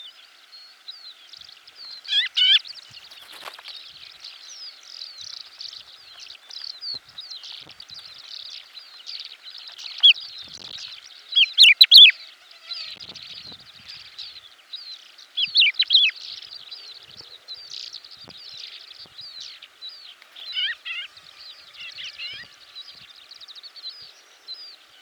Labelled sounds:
Thekla's Lark (Galerida theklae)
- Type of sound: flight call
- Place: Campo de Belchite (near Codo), Zaragoza, Aragon, Spain
- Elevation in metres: 260
- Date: 2022-05-18 05:30